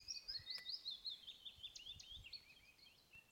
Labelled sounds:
Willow Warbler (Phylloscopus trochilus)
- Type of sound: song
- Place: Sint Jacobiparochie, Het Bildt, Friesland, Netherlands
- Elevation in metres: 0
- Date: 2019-05-13 12:00